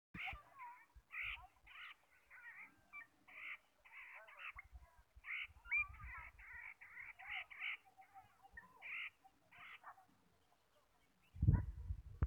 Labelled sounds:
Hildebrandt's Starling (Lamprotornis hildebrandti)
- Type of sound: song
- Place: kwakilusu, oloitoktok, Kenya
- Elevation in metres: 1400
- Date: 2017-10-26 18:05
- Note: one of the two birds seen calling on top of a tree